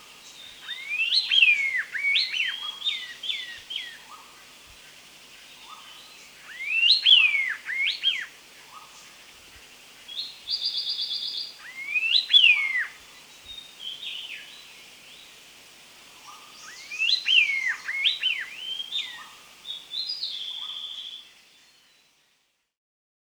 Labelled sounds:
Vietnamese Cutia (Cutia legalleni)
- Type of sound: song